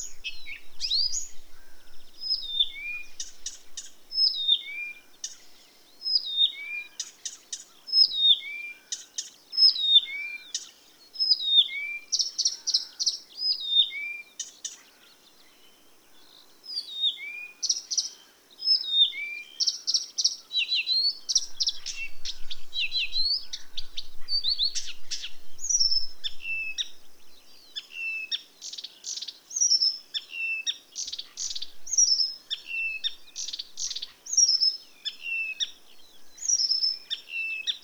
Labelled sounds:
Blyth's Reed Warbler (Acrocephalus dumetorum)